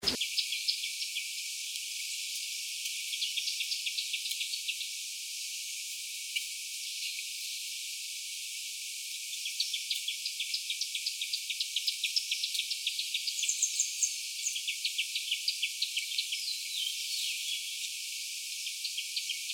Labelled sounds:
Common Newtonia (Newtonia brunneicauda)
- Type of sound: call
- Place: Spiny Forest, Mangily, Toliara, Madagascar
- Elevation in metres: 10
- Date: 2018-09-06 16:00